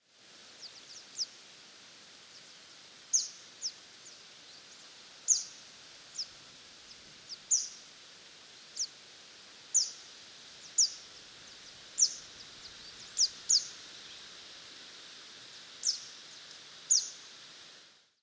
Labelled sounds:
Mistletoebird (Dicaeum hirundinaceum)
- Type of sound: call
- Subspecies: hirundinaceum
- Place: Litchfield Park, Northern Territory, Australia
- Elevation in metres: 80
- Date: 2012-10-23 10:00